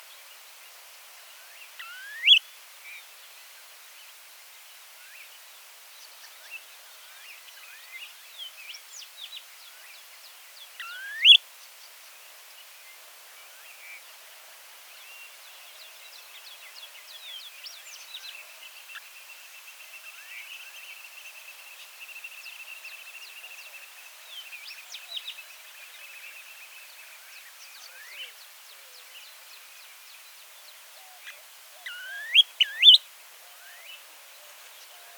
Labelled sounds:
Snowy Plover (Charadrius nivosus)
- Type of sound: alarm call, call
- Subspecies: nivosus
- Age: adult
- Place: Salina, Sinaloa, Mexico
- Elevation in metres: 0
- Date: 2020-06-08 08:00